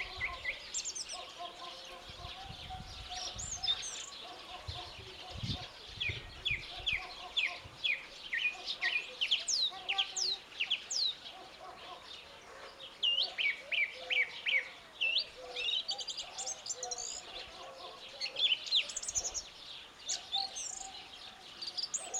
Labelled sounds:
Song Thrush (Turdus philomelos)
- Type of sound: song